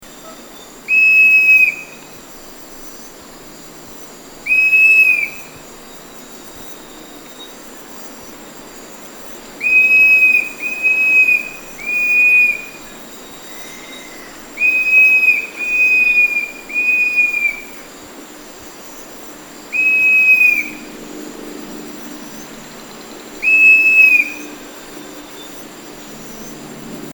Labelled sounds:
Cinereous Mourner (Laniocera hypopyrra)
- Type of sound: canto
- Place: RPPN Estação Veracel, Porto Seguro-BA, Bahia, Brazil
- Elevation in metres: 80
- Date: 2016-09-16 16:40